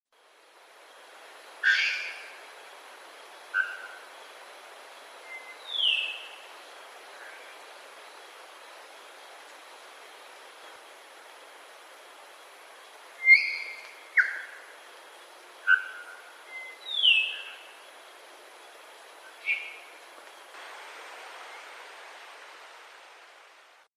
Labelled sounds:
Three-wattled Bellbird (Procnias tricarunculatus)
- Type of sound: song
- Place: Selva Negra, Nicaragua
- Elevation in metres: 1200